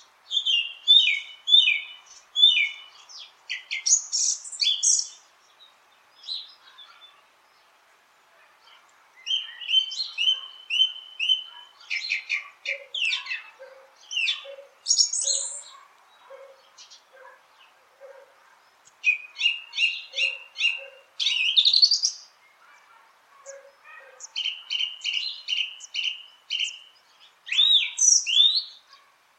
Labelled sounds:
Song Thrush (Turdus philomelos)
- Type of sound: song